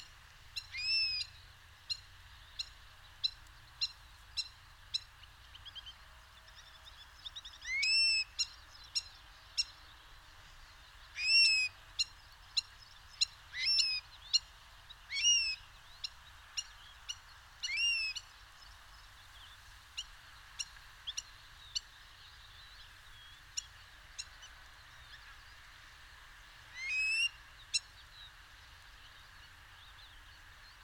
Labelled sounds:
Eurasian Stone-curlew (Burhinus oedicnemus)